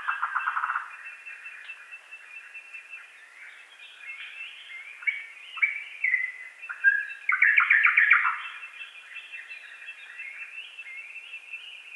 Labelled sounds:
Western Nicator (Nicator chloris)
- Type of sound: song